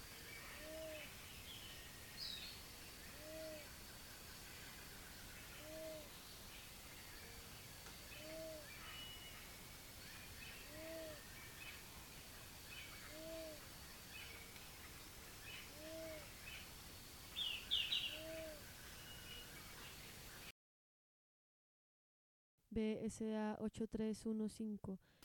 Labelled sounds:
Grey-headed Dove (Leptotila plumbeiceps)